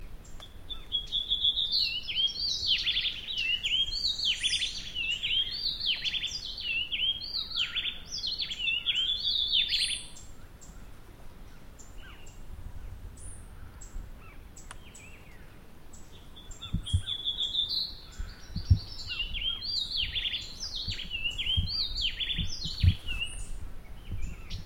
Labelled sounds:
Speckle-breasted Wren (Pheugopedius sclateri)
- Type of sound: song
- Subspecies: paucimaculatus
- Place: Reserva Jorupe, Urraca Lodge and surroundings, Macara, Loja, Ecuador
- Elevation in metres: 650
- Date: 2020-02-09 08:16